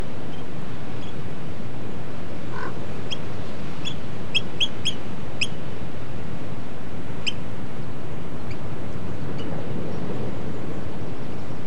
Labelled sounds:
Eurasian Oystercatcher (Haematopus ostralegus)
- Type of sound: flight call
- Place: Derrynafinnia, County Cork, Ireland
- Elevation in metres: 10
- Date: 2021-05-03 8:00